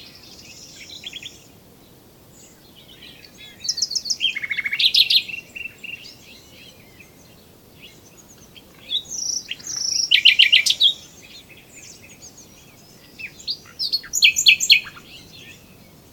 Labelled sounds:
Common Nightingale (Luscinia megarhynchos)
- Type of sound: song